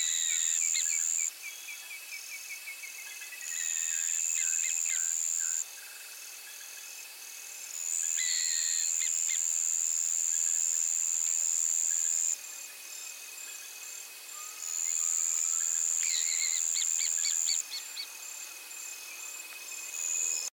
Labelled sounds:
Burrowing Owl (Athene cunicularia)
- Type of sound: call